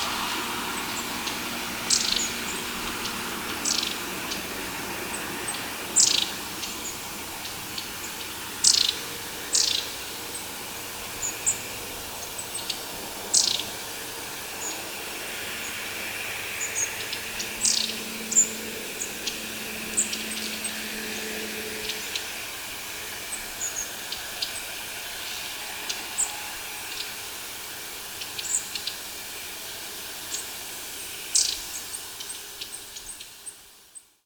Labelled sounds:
Long-tailed Tit (Aegithalos caudatus)
- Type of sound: call